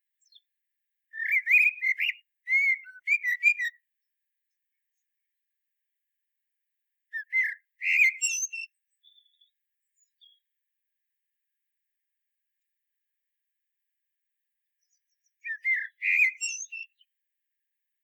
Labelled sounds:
Common Blackbird (Turdus merula)
- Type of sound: song